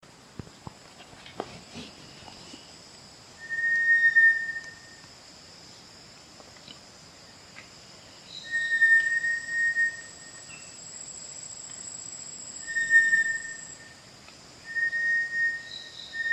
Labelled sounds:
Cinereous Tinamou (Crypturellus cinereus)
- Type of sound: duet, song
- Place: camp Aya, Trinité Nature Reserve, French Guiana
- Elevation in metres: 150
- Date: 2018-04-12 11:50
- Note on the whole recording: Two birds duetting, a few meters apart, after they moved towards each other while singing. Supposed to be a mated pair, rather than two territorial birds of the same sex (although both songs are almost the same pitch) because they stay close to each other for at least 10 min without any apparent conflict (not seen during this time, though). Recorded on "trail B", 1.3 km from the camp Aya. Primary forest, along a creek and at the border of vine tangles. Playback used as the bird singing first was far away, >10 min before I started recording. The other bird came from the opposite direction and they met ~20 meters away from me. Filter and noise reduction applied